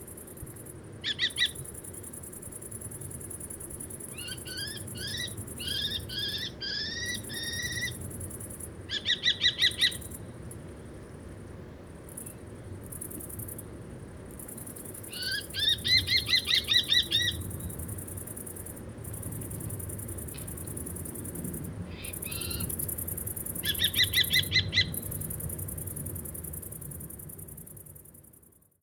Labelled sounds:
Common Kestrel (Falco tinnunculus)
- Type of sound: call
- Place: Chassey, Côte-d'Or, Bourgogne-Franche-Comté, France
- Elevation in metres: 340
- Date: 2020-07-24 07:40